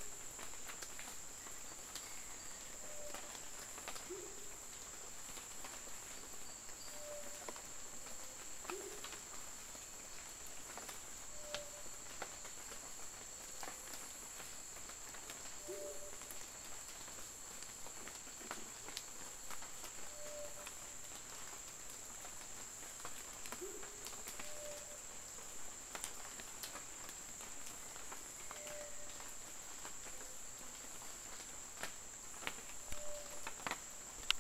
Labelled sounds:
Rufous Motmot (Baryphthengus martii)
- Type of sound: song